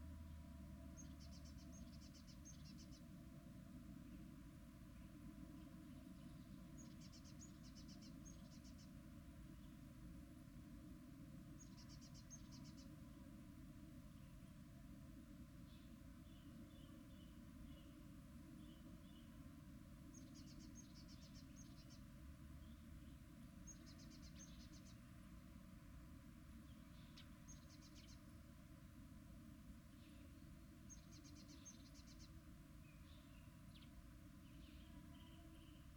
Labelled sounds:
Song Thrush (Turdus philomelos)